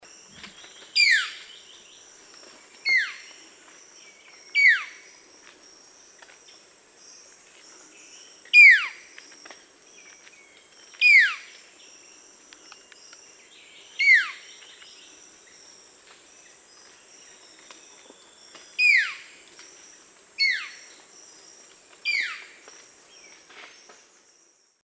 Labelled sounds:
Buff-throated Woodcreeper (Xiphorhynchus guttatus)
- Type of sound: Single note call
- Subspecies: eytoni
- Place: Cristalino Jungle Lodge, MT, Brazil
- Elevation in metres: 250
- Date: 2003-11-30 10:12